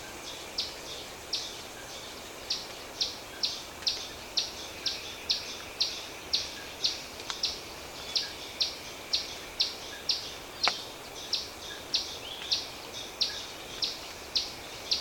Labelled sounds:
Common Bush Tanager (Chlorospingus flavopectus)